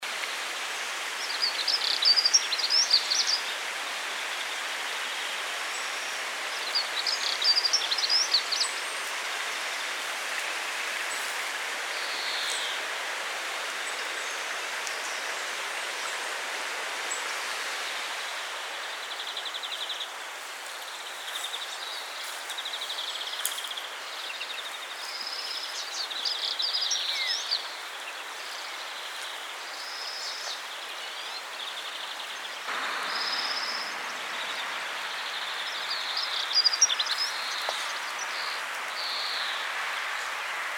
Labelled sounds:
Dunnock (Prunella modularis)
- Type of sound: song
- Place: Lake Ohau, Otago, New Zealand
- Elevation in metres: 550
- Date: 2014-11-22 07:00
- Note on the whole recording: Natural songs from a bird sitting about 1-3m up, changing perches actively, in exotic plantings